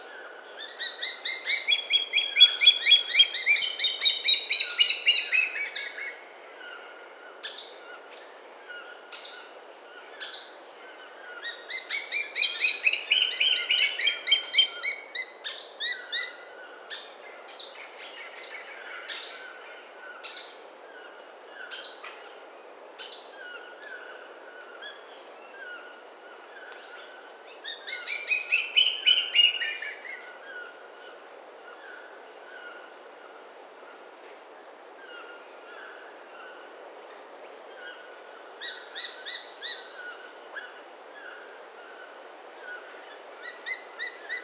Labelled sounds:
Common Black Hawk (Buteogallus anthracinus)
- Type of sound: call
- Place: Corregimiento de Cristóbal (near Colón), Colón, Provincia de Colón, Panama
- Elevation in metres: 30
- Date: 2019-02-13 17:00